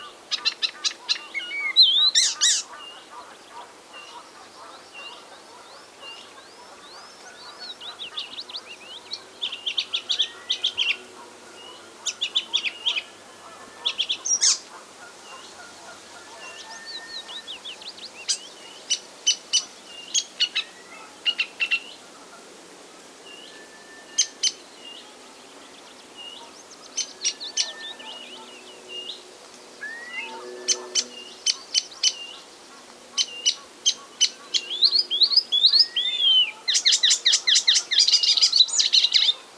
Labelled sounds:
Icterine Warbler (Hippolais icterina)
- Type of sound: song
- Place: De Zoom - Kalmthoutse Heide (near Kalmthout), Antwerpen, Vlaanderen, Belgium
- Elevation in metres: 20
- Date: 2019-05-17 00:00